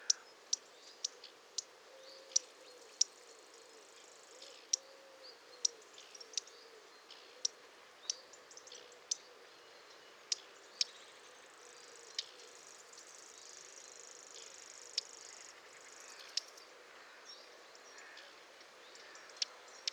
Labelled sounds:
Common Grasshopper Warbler (Locustella naevia)
- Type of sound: "pik", "tek", call, flight call
- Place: Gif-sur-Yvette, Essonne, Île-de-France, France
- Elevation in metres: 70
- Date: 2020-07-26 06:00